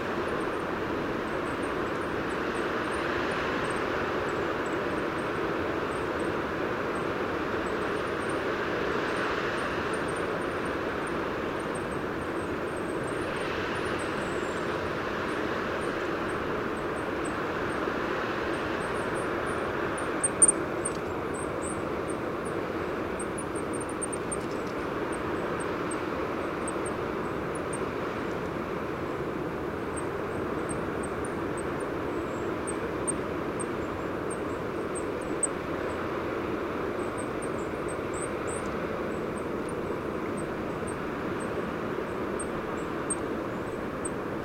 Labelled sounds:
Goldcrest (Regulus regulus)
- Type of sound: call